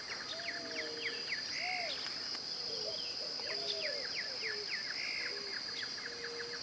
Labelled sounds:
Blue-grey Saltator (Saltator coerulescens)
- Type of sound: song
- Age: adult
- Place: Condomínio Mansões do Araguaia - Nova Crixás, Goiás, Brazil
- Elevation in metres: 240
- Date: 2023-10-14 6:18
- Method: in the hand